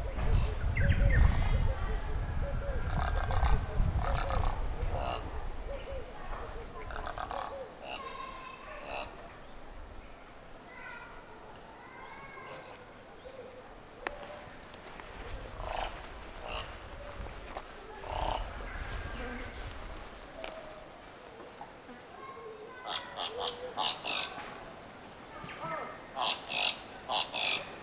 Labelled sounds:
Thick-billed Raven (Corvus crassirostris)
- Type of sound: song